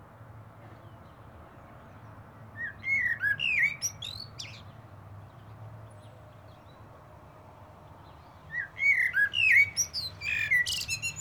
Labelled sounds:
Common Blackbird (Turdus merula)
- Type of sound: song